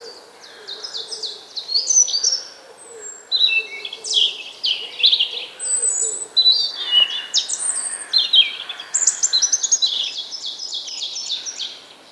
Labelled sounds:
European Robin (Erithacus rubecula)
- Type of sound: song
- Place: Augsburg, Siebentischwald, (NoBa), Germany
- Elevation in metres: 500
- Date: 2014-03-22 09:30